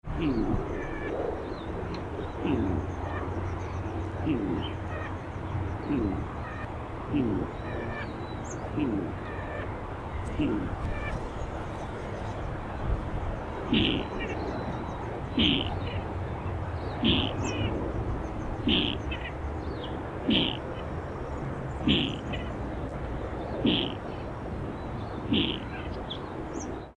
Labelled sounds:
Lewin's Rail (Lewinia pectoralis)
- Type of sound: call
- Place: Kyeemagh, Rockdale City Council, New South Wales, Australia
- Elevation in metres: 0
- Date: 2016-08-05 17:00
- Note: Grunt and wheeze calls. Some aircraft noise in background